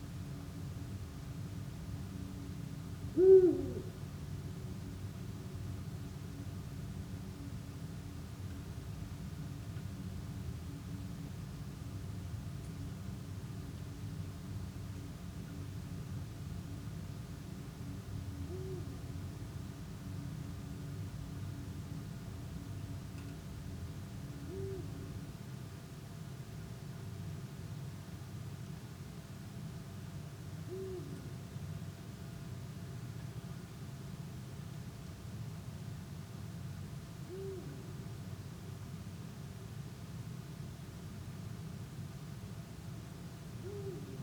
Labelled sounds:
Eurasian Eagle-Owl (Bubo bubo)